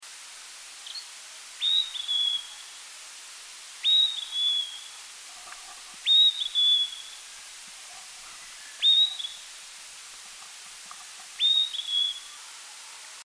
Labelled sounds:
Wallcreeper (Tichodroma muraria)
- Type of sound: flight call
- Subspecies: nepalensis
- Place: Baga Bogt, Baruunbayan-Ulaan, Övörkhangai, Mongolia
- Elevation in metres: 2450
- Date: 2017-05-26 18:28